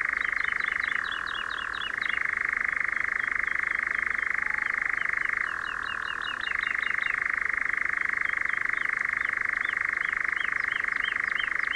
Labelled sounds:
European Nightjar (Caprimulgus europaeus)
- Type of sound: song